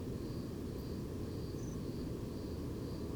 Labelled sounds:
Common Blackbird (Turdus merula)
- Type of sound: nocturnal flight call
- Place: Leno, Provincia di Brescia, Lombardia, Italy
- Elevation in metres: 70
- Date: 2022-10-05 02:30
- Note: 2:30 am